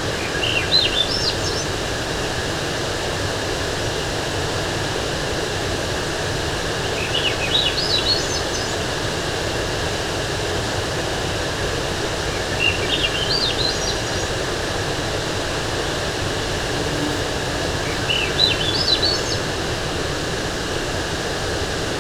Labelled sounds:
Swainson's Thrush (Catharus ustulatus)
- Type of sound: song